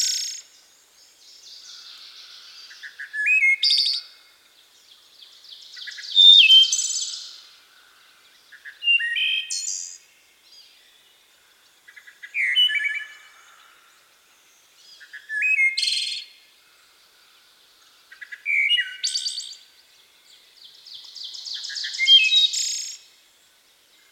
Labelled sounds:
Wood Thrush (Hylocichla mustelina)
- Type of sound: song